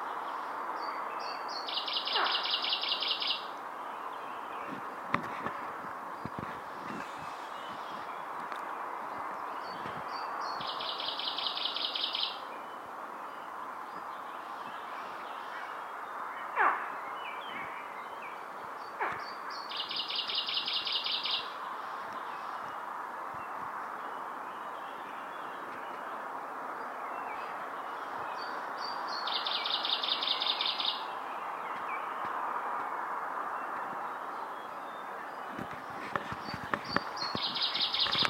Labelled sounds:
Barratt's Warbler (Bradypterus barratti)
- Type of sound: call